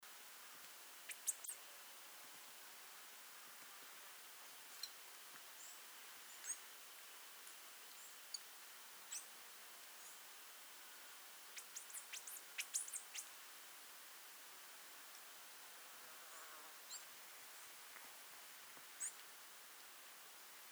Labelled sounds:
Lacrimose Mountain Tanager (Anisognathus lacrymosus)
- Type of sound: call, subsong, (presumed subsong)
- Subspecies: pallididorsalis
- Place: Manaure, Cesar, Colombia
- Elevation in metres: 2800
- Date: 2022-11-11 09:37